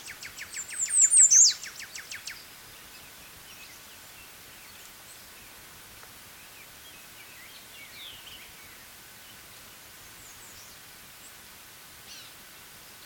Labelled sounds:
American Redstart (Setophaga ruticilla)
- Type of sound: song
- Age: adult
- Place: Sandy Hook, Monmouth Co., NJ, United States
- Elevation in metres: 0
- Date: 2020-05-15 07:00